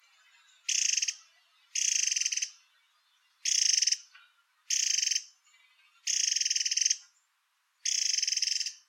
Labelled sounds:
Slaty-bellied Tesia (Tesia olivea)
- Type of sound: call
- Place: Doi Inthanon National Park, Chiang Mai, Thailand
- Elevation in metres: 1600
- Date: 2015-02-23 08:30